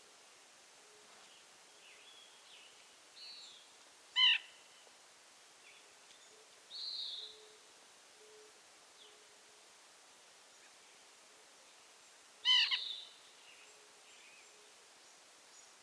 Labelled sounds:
White-breasted Nuthatch (Sitta carolinensis)
- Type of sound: call